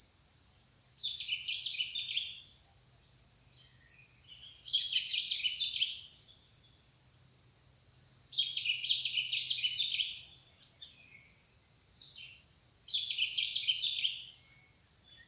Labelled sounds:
Lemon-bellied Flyrobin (Microeca flavigaster)
- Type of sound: song
- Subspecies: flavigaster
- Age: adult
- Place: Fogg Dam, Litchfield Municipality, Northern Territory, Australia
- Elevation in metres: 10
- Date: 2022-02-12 09:42